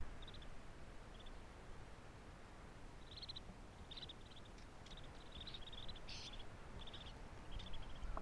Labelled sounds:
Snow Bunting (Plectrophenax nivalis)
- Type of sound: call, flight call
- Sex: female, male
- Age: adult
- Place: Dover District (near Sandwich Bay), Kent, England, United Kingdom
- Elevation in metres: 10
- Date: 2021-12-16 11:10
- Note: Flock of 11 flew from golf course on to beach